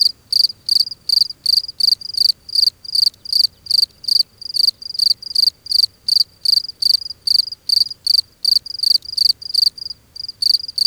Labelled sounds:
Field Cricket (Gryllus campestris)
- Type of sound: calling song